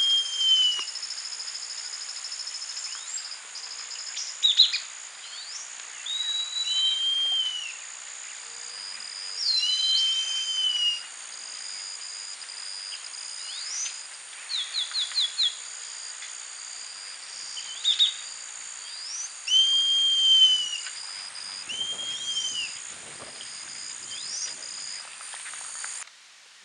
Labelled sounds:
Rusty-margined Flycatcher (Myiozetetes cayanensis)